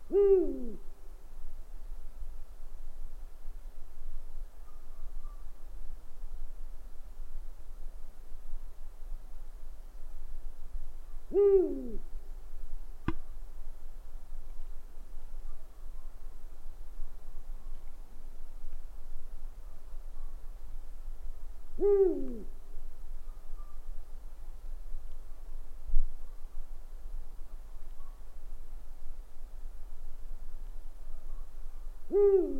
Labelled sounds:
Eurasian Eagle-Owl (Bubo bubo)
- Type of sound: song